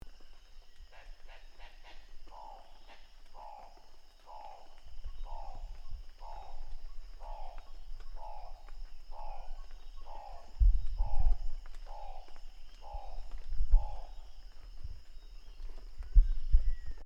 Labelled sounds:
Yellow-billed Turaco (Tauraco macrorhynchus)
- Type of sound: call
- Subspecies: verreauxii
- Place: Rumpi Hills northwest of Dikome Balue, Cameroon
- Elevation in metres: 1400
- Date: 2015-03-22 07:00
- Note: Calls from a Tauraco macrorhynchus in the subcanopy of submontane forest